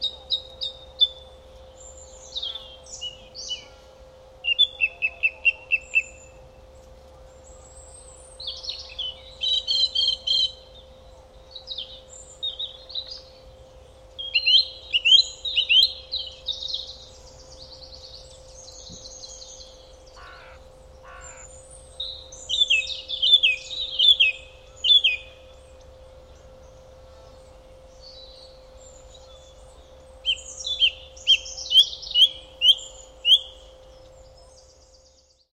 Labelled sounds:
Song Thrush (Turdus philomelos)
- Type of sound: song